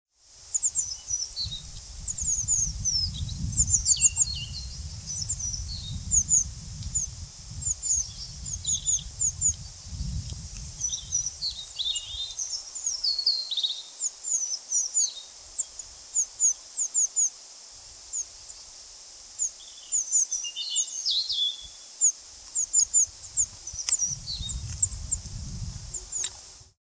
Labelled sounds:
African Blue Tit (Cyanistes teneriffae)
- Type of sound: call
- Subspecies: palmensis
- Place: Isla de la Palma (near Santa Cruz de la Palma), Santa Cruz de Tenerife, Canarias, Spain
- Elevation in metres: 1600
- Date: 2012-12-12 10:00